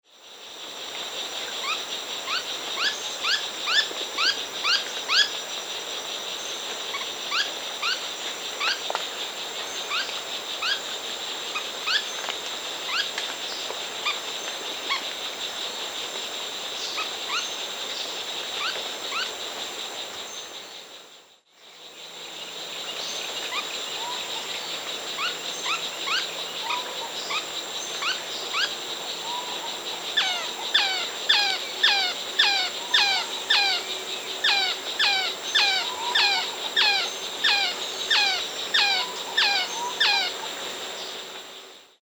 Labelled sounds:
Ochre-bellied Flycatcher (Mionectes oleagineus)
- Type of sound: call, song
- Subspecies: pacificus
- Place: Esmeraldas: Trinidad, Rio Cayapas, Ecuador
- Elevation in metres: 40
- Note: Moore et al. 2013: Bird Sounds of Ecuador DVD Male at lek